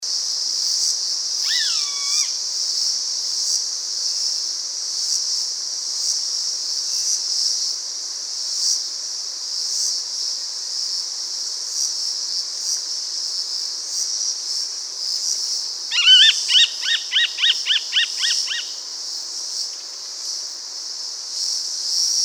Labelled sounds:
Roadside Hawk (Rupornis magnirostris)
- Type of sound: call, song
- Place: Montezuma Peak Road, Pueblo Rico, Risaralda, W Andes - Tatama National Park, Colombia
- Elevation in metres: 1700
- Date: 2012-04-23 09:02
- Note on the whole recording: Montane forest. [ ssp:insidiatrix included in magnirostris. WPV ]